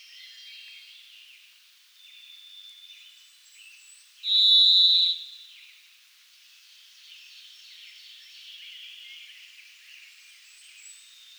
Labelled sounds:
Varied Thrush (Ixoreus naevius)
- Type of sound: song